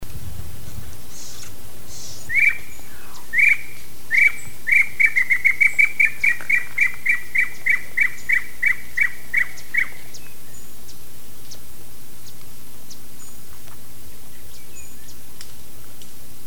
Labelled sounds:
Lesser Ground Cuckoo (Morococcyx erythropygus)
- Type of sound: song?
- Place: Barra de Navidad, Jalisco, Mexico
- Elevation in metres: 150
- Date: 2001-02-15 12:30
- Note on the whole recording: Response to playback, perched 1-3m in strangler fig in deciduous tropical forest